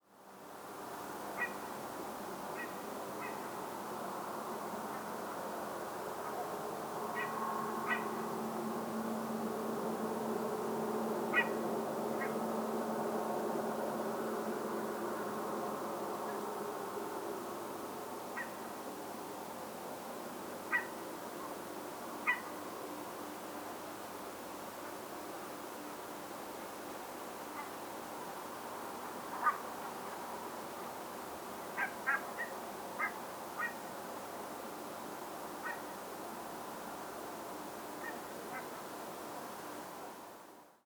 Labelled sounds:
Barnacle Goose (Branta leucopsis)
- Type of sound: nocturnal flight call
- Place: Tartu, Tartu City, Tartu maakond, Estonia
- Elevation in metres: 70
- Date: 2022-10-31 03:00